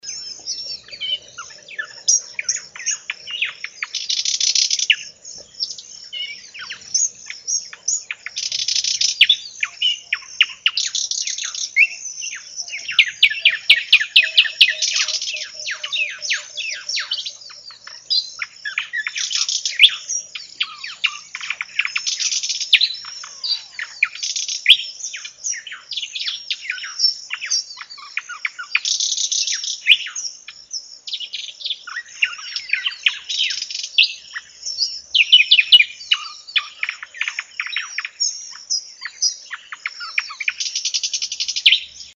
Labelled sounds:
Thrush Nightingale (Luscinia luscinia)
- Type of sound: song
- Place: South Luangwa National Park Lodge, Zambia
- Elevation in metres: 510
- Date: 2004-12-06 08:30